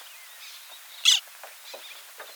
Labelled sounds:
Black Tern (Chlidonias niger)
- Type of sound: call, flight call
- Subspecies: surinamensis
- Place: Salina, Sinaloa, Mexico
- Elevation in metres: 0
- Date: 2020-06-19 09:00